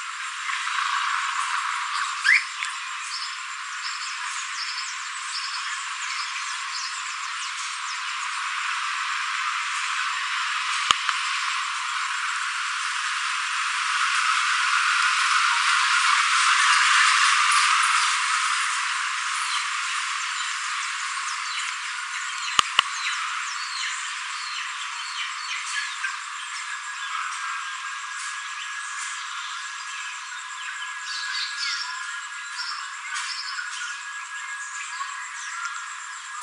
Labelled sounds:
Black-billed Thrush (Turdus ignobilis)
- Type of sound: call